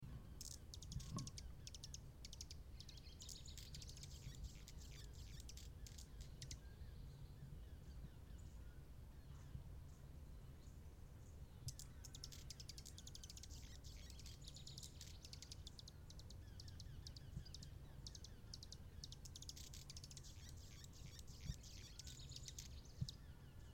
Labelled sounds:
White-eared Hummingbird (Basilinna leucotis)
- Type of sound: song
- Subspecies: leucotis
- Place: Volcán El Pino, Mexico
- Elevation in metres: 2700
- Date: 2021-10-02 09:00